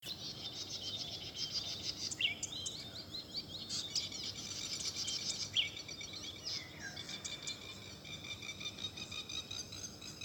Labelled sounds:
Golden-headed Cisticola (Cisticola exilis)
- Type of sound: song
- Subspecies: alexandrae
- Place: Nightcliff, Darwin Municipality, Northern Territory, Australia
- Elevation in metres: 10
- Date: 2021-12-05 06:05